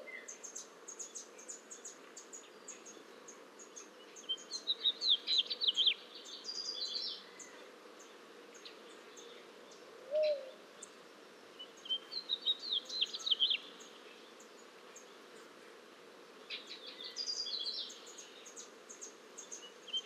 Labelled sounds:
Mourning Dove (Zenaida macroura)
- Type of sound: nest coo